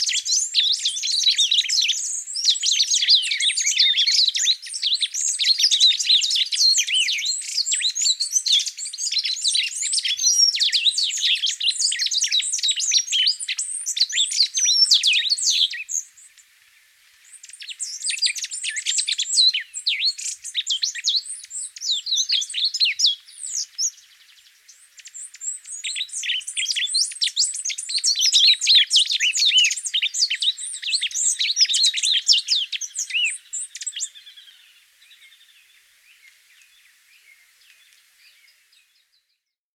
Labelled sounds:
Pale-naped Brushfinch (Atlapetes pallidinucha)
- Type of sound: song